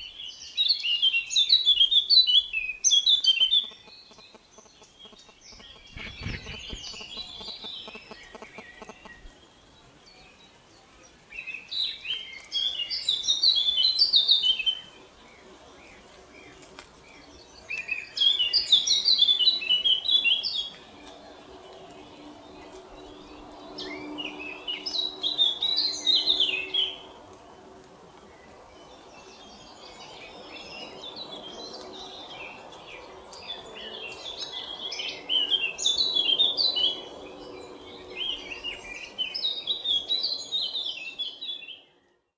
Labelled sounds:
Eurasian Blackcap (Sylvia atricapilla)
- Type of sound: song